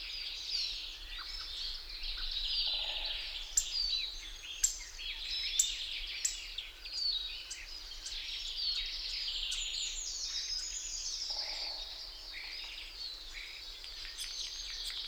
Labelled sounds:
Common Starling (Sturnus vulgaris)